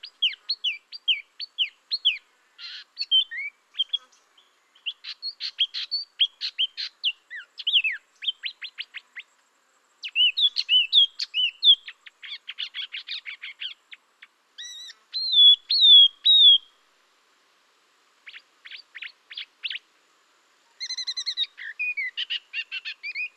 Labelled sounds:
Spot-throated Babbler (Pellorneum albiventre)
- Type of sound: song